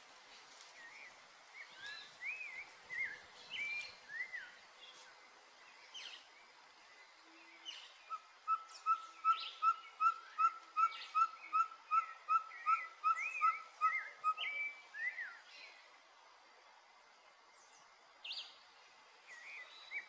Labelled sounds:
Ferruginous Pygmy Owl (Glaucidium brasilianum)
- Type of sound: song